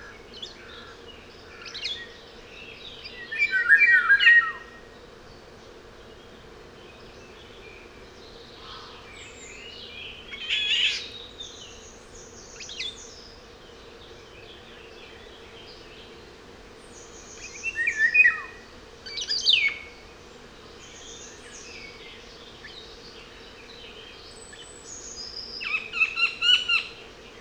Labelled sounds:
Eurasian Golden Oriole (Oriolus oriolus)